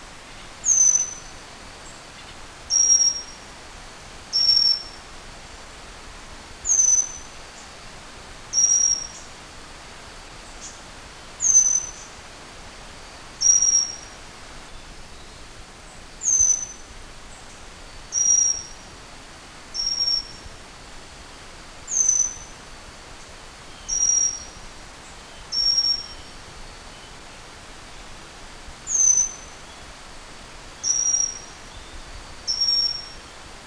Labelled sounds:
Pygmy Cupwing (Pnoepyga pusilla)
- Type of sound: song
- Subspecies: rufa
- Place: Java, Cibodas NP, between the waterfall and Botanic Gardens, Indonesia
- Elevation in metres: 1400
- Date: 1997-11-17 07:00